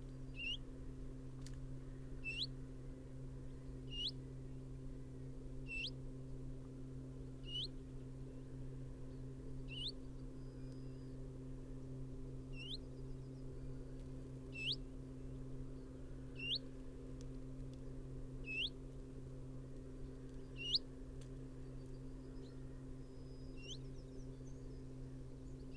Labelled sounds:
Willow Warbler (Phylloscopus trochilus)
- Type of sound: call